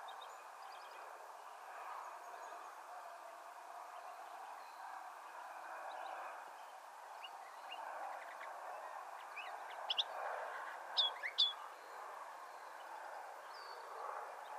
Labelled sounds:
Curve-billed Thrasher (Toxostoma curvirostre)